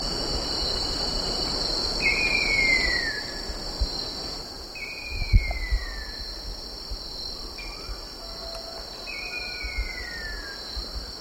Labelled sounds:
Great Eared Nightjar (Lyncornis macrotis)
- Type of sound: song
- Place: Sulawesi; Lore Lindu NP, Kamarora, Indonesia
- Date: 2000-04-07
- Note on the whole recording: Previously published on AVoCet as AV5113. Certainty: 100%. ID determined by: not specifically indicated; recordist normally sees birds recorded and indicates if any question; distinctive. GPS: Xeno-canto